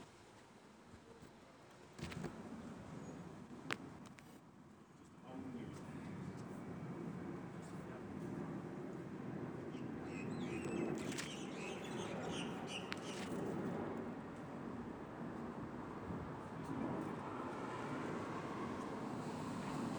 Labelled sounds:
Common Myna (Acridotheres tristis)
- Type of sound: song